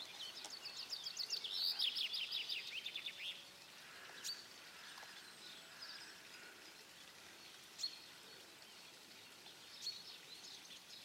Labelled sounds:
Common Chaffinch (Fringilla coelebs)
- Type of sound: call
- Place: 01630 Sergy, France
- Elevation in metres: 550
- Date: 2012-03-23 11:00